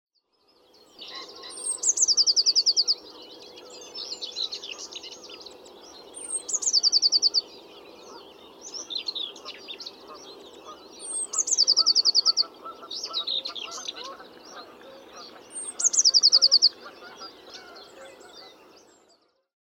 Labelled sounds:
Eurasian Blue Tit (Cyanistes caeruleus)
- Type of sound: song
- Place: Mechels Broek, Mechelen, Antwerpen, Belgium
- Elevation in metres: 0
- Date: 2020-04-23 06:00